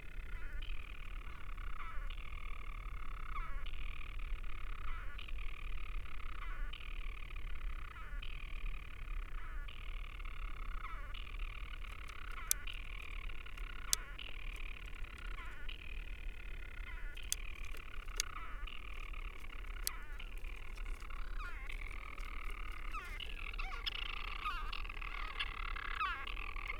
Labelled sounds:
European Storm Petrel (Hydrobates pelagicus)
- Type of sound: song